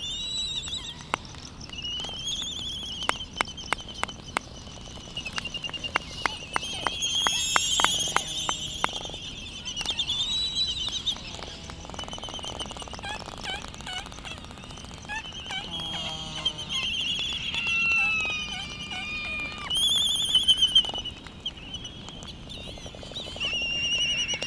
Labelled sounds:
Laysan Albatross (Phoebastria immutabilis)